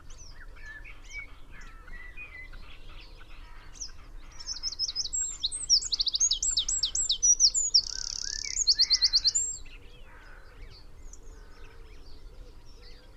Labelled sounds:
Eurasian Wren (Troglodytes troglodytes)
- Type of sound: song